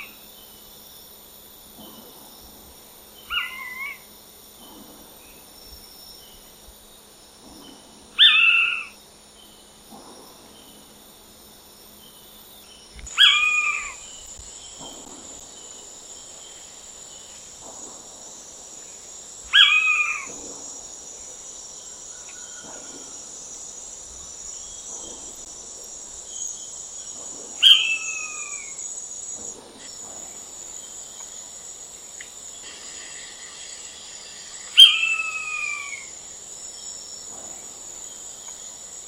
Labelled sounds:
Blue-headed Pitta (Hydrornis baudii)
- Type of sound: call